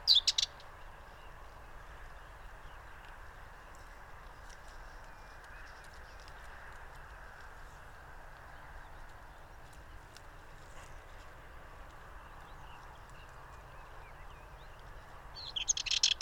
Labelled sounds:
Sardinian Warbler (Curruca melanocephala)
- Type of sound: song